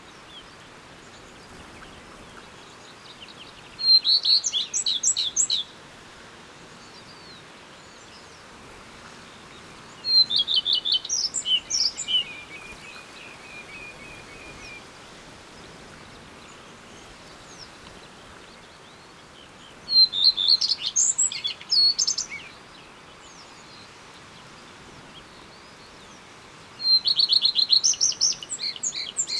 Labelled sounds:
Common Redstart (Phoenicurus phoenicurus)
- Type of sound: song